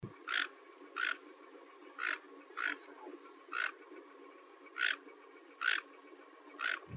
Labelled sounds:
Toco Toucan (Ramphastos toco)
- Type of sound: call
- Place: Pousada da Limeira, Vargem Bonita, Minas Gerais, Brazil
- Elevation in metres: 800
- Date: 2018-07-19 08:00